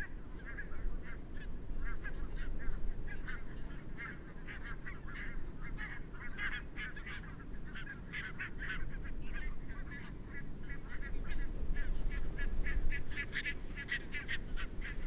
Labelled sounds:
Barnacle Goose (Branta leucopsis)